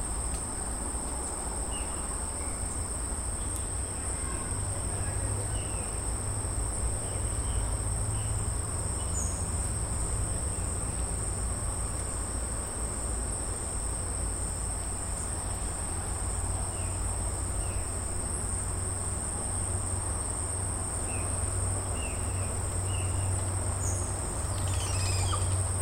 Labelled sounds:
Crested Oropendola (Psarocolius decumanus)
- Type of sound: song